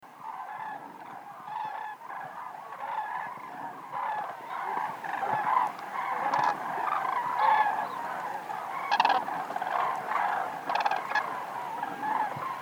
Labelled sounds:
Common Crane (Grus grus)
- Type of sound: flight call
- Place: West of Chhari Lake, Kutch, Gujarat (2), India
- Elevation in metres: 10
- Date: 2013-01-30 17:50